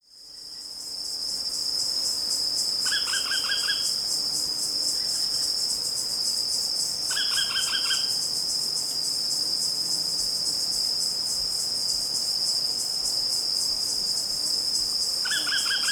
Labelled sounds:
White-eyed Foliage-gleaner (Automolus leucophthalmus)
- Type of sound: song
- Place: PP. Teyú Cuaré, Argentina
- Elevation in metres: 220
- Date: 2020-02-02 06:30